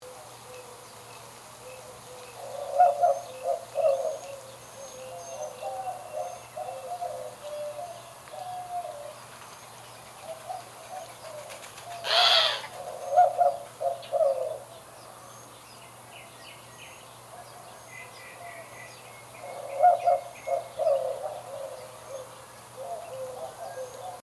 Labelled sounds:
White-winged Dove (Zenaida asiatica)
- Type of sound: song
- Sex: male
- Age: adult
- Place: LCR 2021 Yuma field house, Yuma County, Arizona, United States
- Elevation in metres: 60
- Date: 2023-06-04 08:30
- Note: About 10m away in suburban yard